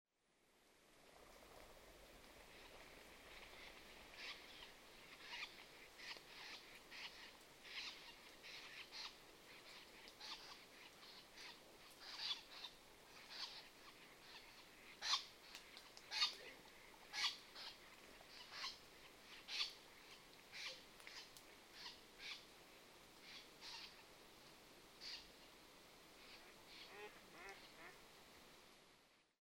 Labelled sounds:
Common Snipe (Gallinago gallinago)
- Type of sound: flight call
- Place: Akcja Siemianowka Bird Ringing Station (near Siemianowka), Podlaskie Voivodeship, Poland
- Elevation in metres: 150
- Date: 2020-10-03 03:30